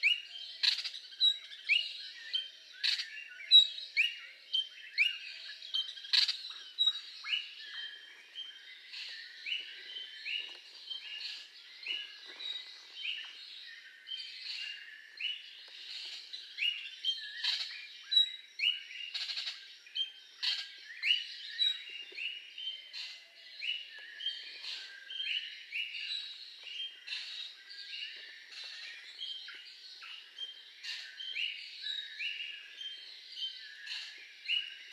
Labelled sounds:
Streak-backed Oriole (Icterus pustulatus)
- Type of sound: dawn song